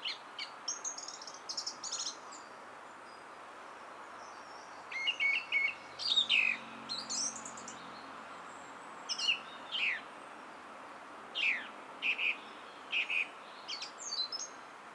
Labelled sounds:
Song Thrush (Turdus philomelos)
- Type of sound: song